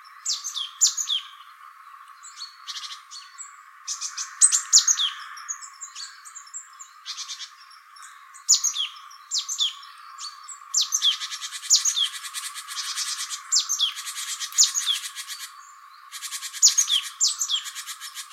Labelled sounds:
Marsh Tit (Poecile palustris)
- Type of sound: call